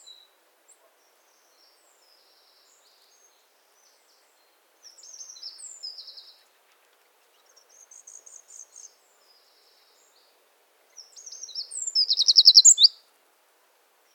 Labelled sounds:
Eurasian Wren (Troglodytes troglodytes)